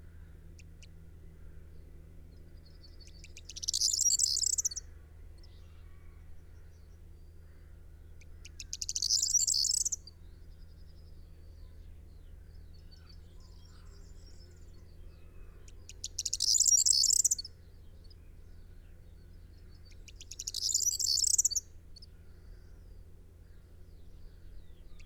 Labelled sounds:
Corn Bunting (Emberiza calandra)
- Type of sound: song